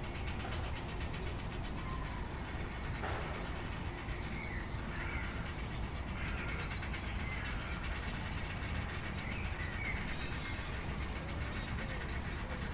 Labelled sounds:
Grey Heron (Ardea cinerea)